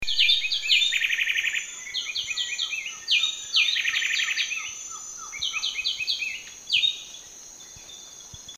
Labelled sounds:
White-breasted Wood Wren (Henicorhina leucosticta)
- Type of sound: song
- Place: Tierra Blanca, Loreto, Peru
- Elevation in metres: 170
- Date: 2013-06-16 17:00